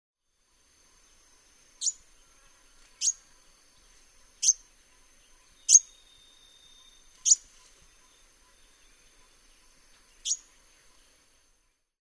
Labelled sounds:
Northern Double-collared Sunbird (Cinnyris reichenowi)
- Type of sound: call
- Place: Ruhija, Bwindi Impenetrable Forest, Kisoro, Western Region, Uganda
- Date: 2022-06-28 10:00